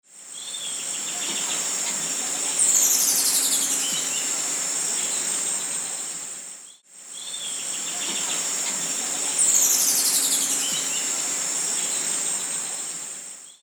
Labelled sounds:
Bronzy Hermit (Glaucis aeneus)
- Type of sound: call
- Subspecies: columbiana
- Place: Esmeraldas: Playa de Oro, village and vicinity, Río Santiago, Ecuador
- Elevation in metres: 60
- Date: 1997-11-21